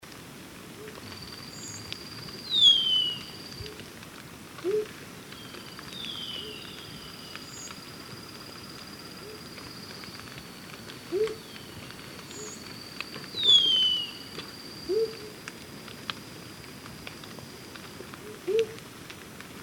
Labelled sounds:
Plumbeous-backed Thrush (Turdus reevei)
- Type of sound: call
- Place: Loja: Tambo Negro 10 km E Macará, Ecuador
- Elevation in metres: 650
- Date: 1991-02-04